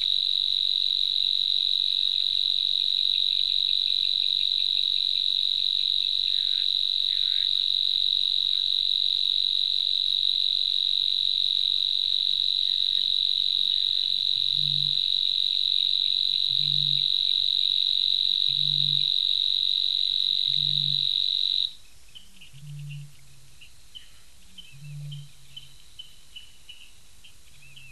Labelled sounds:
Savi's Warbler (Locustella luscinioides)
- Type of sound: song